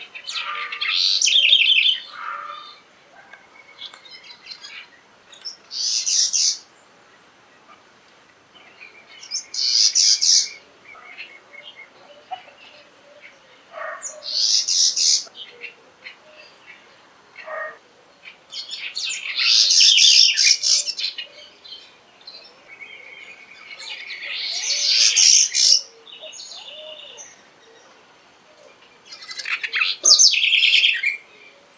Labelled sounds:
House Wren (Troglodytes aedon)
- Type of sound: song
- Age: adult
- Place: Reserva do Setor Sítio de Recreio Caraíbas-Goiânia, Goiás, Brazil
- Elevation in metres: 750
- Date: 2020-07-05 7:42